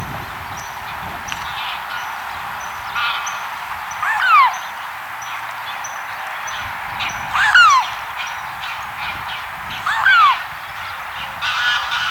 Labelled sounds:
Mute Swan (Cygnus olor)
- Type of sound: call
- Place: Groenzoom, Berkel en Rodenrijs, Lansingerland, Zuid-Holland, Netherlands
- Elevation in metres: 0
- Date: 2021-02-06 09:07
- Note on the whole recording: Cut out a part with heavy wind noise from the middle of the recording. Low-frequency filtered